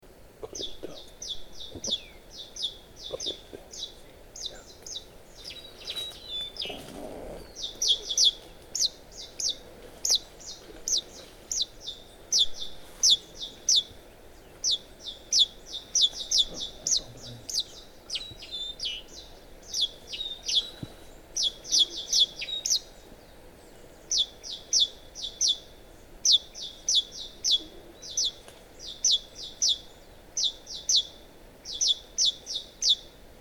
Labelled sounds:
Apo Myna (Goodfellowia miranda)
- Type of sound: call
- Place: Mount Kitanglad, Mindanao, Philippines
- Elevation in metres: 2500
- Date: 2001-02-12 12:39